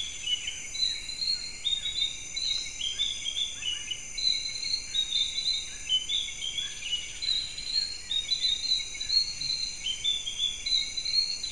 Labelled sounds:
Forest Robin (Stiphrornis erythrothorax)
- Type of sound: song